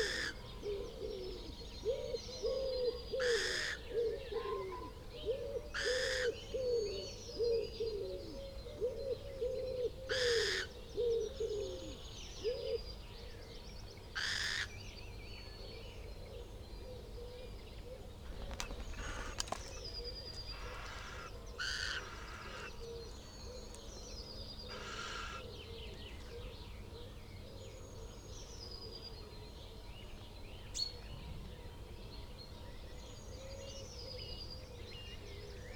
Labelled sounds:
Little Owl (Athene noctua)
- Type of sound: call